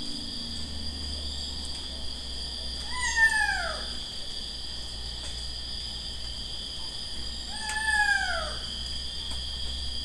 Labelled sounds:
Mottled Owl (Strix virgata)